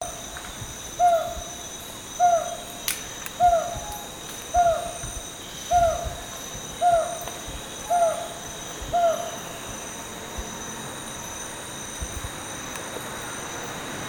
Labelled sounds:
Pemba Scops Owl (Otus pembaensis)
- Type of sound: song
- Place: Ngezi Forest, Pemba North Region, Pemba island, Tanzania
- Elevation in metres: 30
- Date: 2015-09-07 19:00